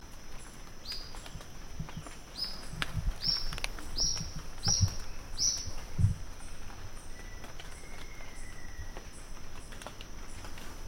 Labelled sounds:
Olive-faced Flatbill (Tolmomyias viridiceps)
- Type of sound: song
- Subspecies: viridiceps
- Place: Ridge south of Miazi, Nangaritza, Zamora-Chinchipe, Ecuador
- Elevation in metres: 1100
- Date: 2020-02-02 09:09